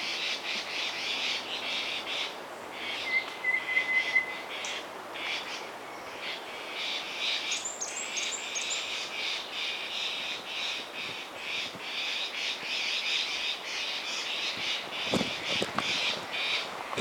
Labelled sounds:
Steere's Liocichla (Liocichla steerii)
- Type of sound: call